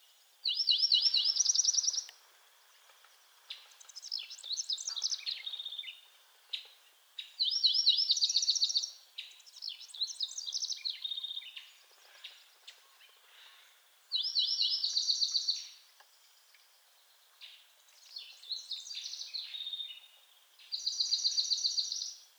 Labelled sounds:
Yellow-eyed Junco (Junco phaeonotus)
- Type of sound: song